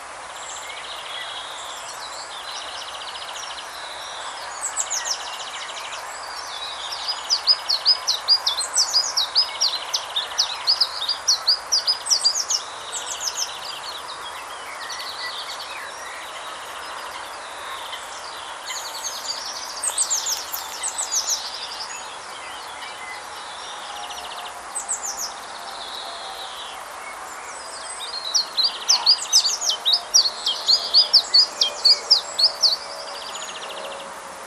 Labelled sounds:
Common Chiffchaff (Phylloscopus collybita)
- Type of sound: song